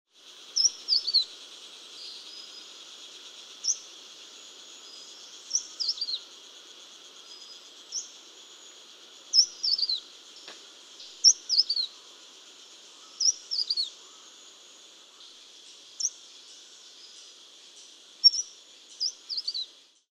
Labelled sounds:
Chestnut-headed Tesia (Cettia castaneocoronata)
- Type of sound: call, song
- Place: Eagle Nest, Bompu camp area, Arrunachal Pradesh, India
- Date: 2018-04-03 09:00